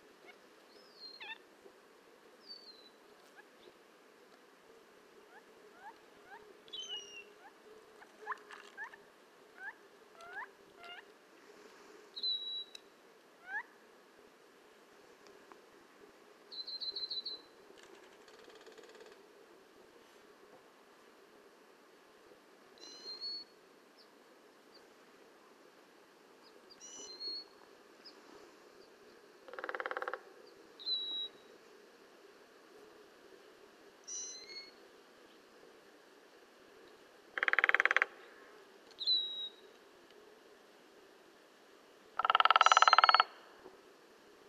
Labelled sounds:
Nuttall's Woodpecker (Dryobates nuttallii)